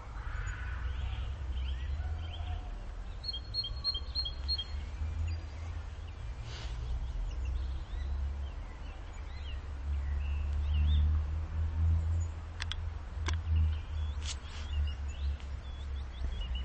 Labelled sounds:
Great Tit (Parus major)
- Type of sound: song